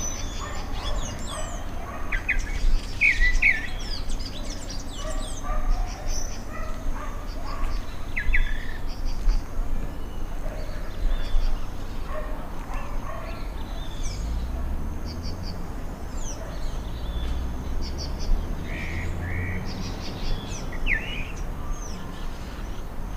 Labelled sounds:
Tropical Mockingbird (Mimus gilvus)
- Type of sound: song